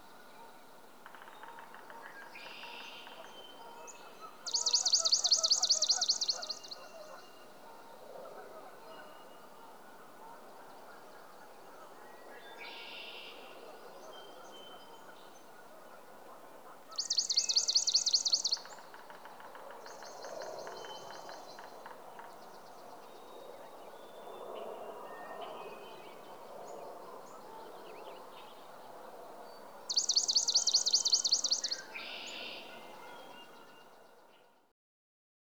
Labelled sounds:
Swamp Sparrow (Melospiza georgiana)
- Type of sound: song